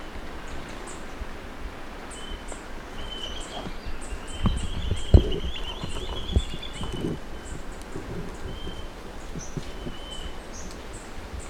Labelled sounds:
Swallow-tailed Kite (Elanoides forficatus)
- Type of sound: flight call
- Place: Caracaraí, Roraima, Brazil
- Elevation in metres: 700
- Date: 2016-02-02 07:00